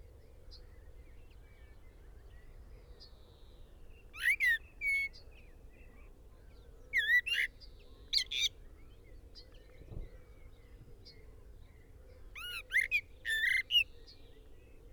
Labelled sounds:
Common Blackbird (Turdus merula)
- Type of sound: song